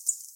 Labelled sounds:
Song Thrush (Turdus philomelos)
- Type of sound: flight call
- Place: Trappes, Yvelines, Île-de-France, France
- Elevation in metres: 160
- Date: 2016-12-28 15:00